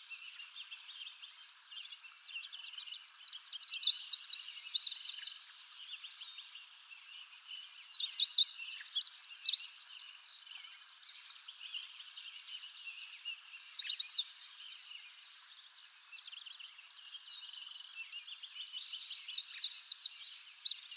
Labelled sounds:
American Yellow Warbler (Setophaga aestiva)
- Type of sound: dawn song